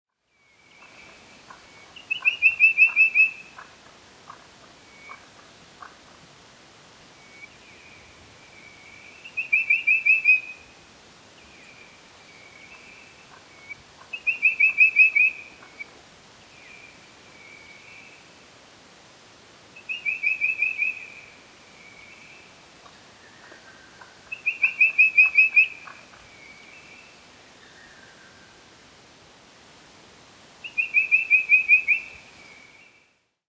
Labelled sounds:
Olive Bushshrike (Chlorophoneus olivaceus)
- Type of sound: song
- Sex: male
- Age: adult
- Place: H40, Mbona Private Nature Reserve, Karkloof, uMgungundlovu District Municipality, KwaZulu-Natal, South Africa
- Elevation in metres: 1400
- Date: 1991-10-19 08:00
- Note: A bird singing (one of a variety of song phrases) from trees at edge of indigenous mistbelt forest; same individual as XC779404, XC779405, XC779417. Original analogue recording digitized. Minimal high pass filtering applied; normalized to -6dB